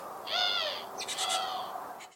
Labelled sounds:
Eurasian Collared Dove (Streptopelia decaocto)
- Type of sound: flight call
- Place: Big Morongo Canyon Preserve, Morongo Valley, San Bernardino County, CA, United States
- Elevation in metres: 750
- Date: 2019-08-22 06:45